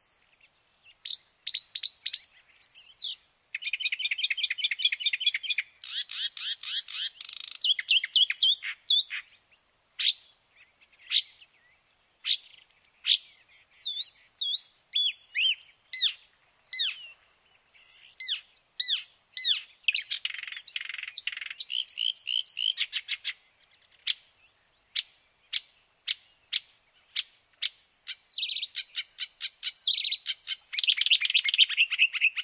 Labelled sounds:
Marsh Warbler (Acrocephalus palustris)